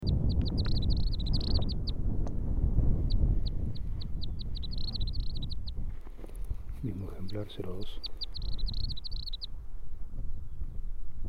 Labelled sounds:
Buff-winged Cinclodes (Cinclodes fuscus)
- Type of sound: song
- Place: Reserva 25 de Mayo (El Calafate), Santa Cruz, Argentina
- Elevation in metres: 800
- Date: 2016-12-13 00:00
- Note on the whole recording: López-Lanús (2019) Buff-winged Cinclodes. BLL493/37 (CPT)